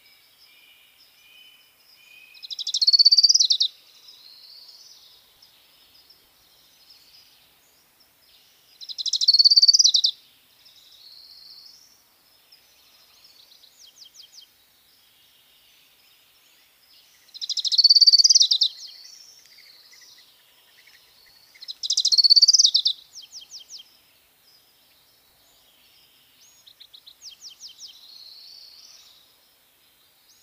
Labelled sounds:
Orange-crowned Warbler (Leiothlypis celata)
- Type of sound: song